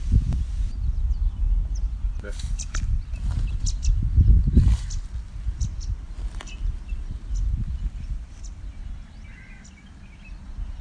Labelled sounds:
Paddyfield Pipit (Anthus rufulus)
- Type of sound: flight call
- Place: Wamm Farms, Dibba Al Fujairah, Fujairah, United Arab Emirates
- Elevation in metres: 20
- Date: 2018-10-12 10:00